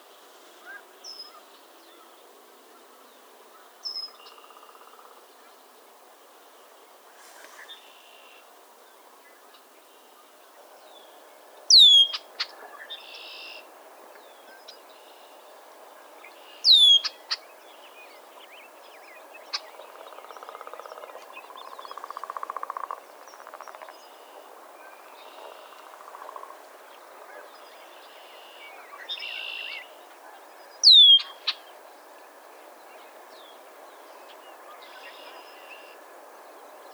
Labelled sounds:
Red-winged Blackbird (Agelaius phoeniceus)